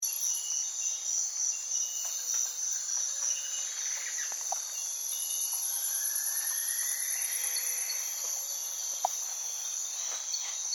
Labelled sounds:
Plain-brown Woodcreeper (Dendrocincla fuliginosa)
- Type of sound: call, song
- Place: Sacha Lodge, Sucumbios, Ecuador
- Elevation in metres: 250
- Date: 2010-02-17 06:10
- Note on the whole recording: Natural song (distant) from unseen bird (same as in XC95635) in flooded forest along boardwalk between cocha and river